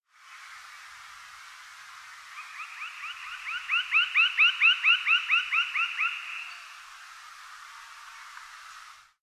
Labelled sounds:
Lineated Woodpecker (Dryocopus lineatus)
- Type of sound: call, long call
- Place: El Limon, Lambayeque, Peru
- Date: 2007-12-25 08:30
- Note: ID certainty 100%. (Archiv. tape 521 side A track 134 seq. A)